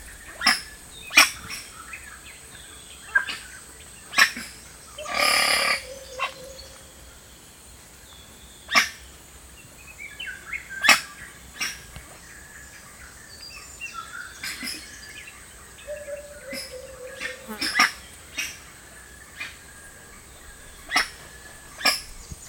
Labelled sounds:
Crested Guineafowl (Guttera pucherani)
- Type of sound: song
- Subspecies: verreauxi
- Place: Semuliki Forest NP, Uganda
- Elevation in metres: 700
- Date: 2023-07-07 15:30